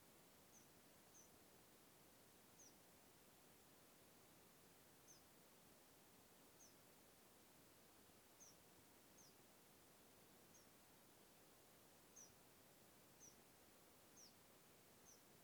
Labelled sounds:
Yellow-browed Warbler (Phylloscopus inornatus)
- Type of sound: call
- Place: Saint-Pierre-Quiberon, Morbihan, Bretagne, France
- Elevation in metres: 10
- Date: 2019-11-24 16:00
- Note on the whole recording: This bird must be present since mid-october in the same march wood. His call is most of the time monosyllabic and descending. You can heard a second birds with a standard call at 0:34